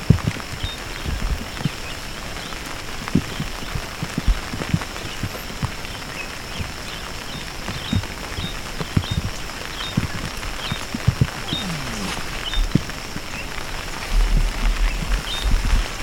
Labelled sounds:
Forbes's Mannikin (Lonchura forbesi)
- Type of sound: song